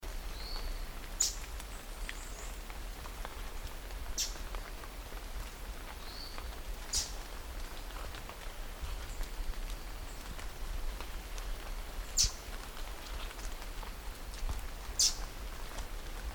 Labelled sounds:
Rufous Gnateater (Conopophaga lineata)
- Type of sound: Call
- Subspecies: vulgaris
- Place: Parque Nacional Itatiaia (Hotel Simon), Rio de Janeiro, Brazil
- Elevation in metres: 1080
- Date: 2004-02-23